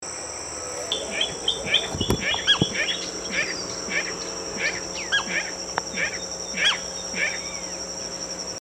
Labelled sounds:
Spotted Rail (Pardirallus maculatus)
- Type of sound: call
- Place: Mostardas, State of Rio Grande do Sul, Brazil
- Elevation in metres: 10
- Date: 2019-11-22 06:30